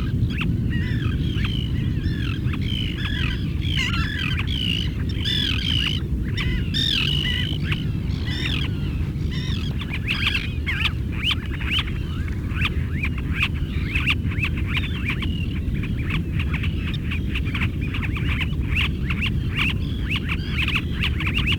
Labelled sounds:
Semipalmated Plover (Charadrius semipalmatus)
- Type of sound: call